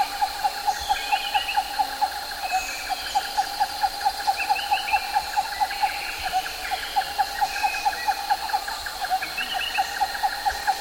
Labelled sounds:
Mountain Barbet (Psilopogon monticola)
- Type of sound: song